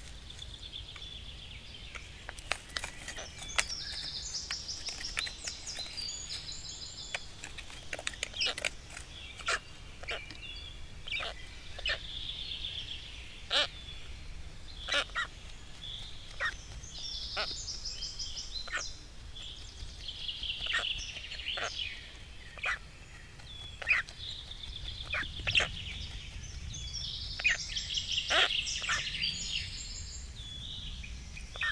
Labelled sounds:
Black Stork (Ciconia nigra)